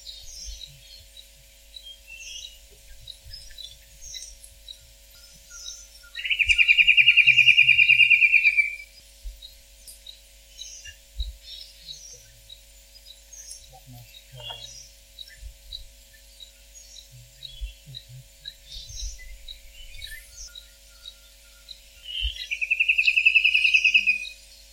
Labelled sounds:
Large Woodshrike (Tephrodornis virgatus)
- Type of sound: song